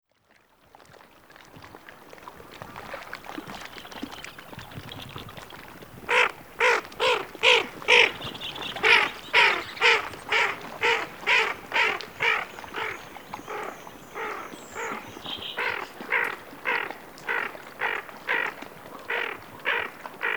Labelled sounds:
Tufted Duck (Aythya fuligula)
- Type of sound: alarm call
- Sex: female
- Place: Northeast, Iceland
- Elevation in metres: 280
- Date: 1996-06-08